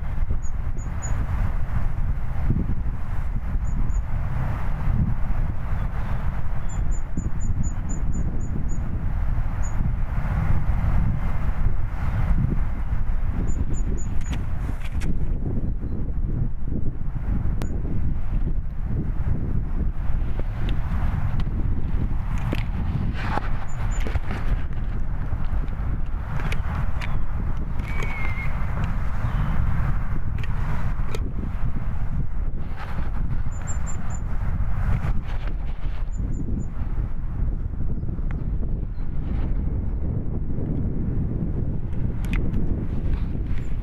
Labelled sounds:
Common Firecrest (Regulus ignicapilla)
- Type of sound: call